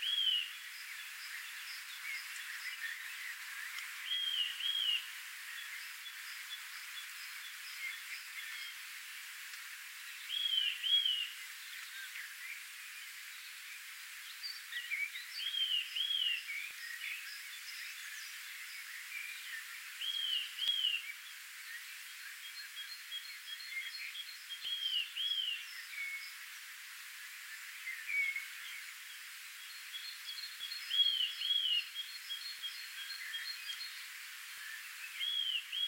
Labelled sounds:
Eurasian Nuthatch (Sitta europaea)
- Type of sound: song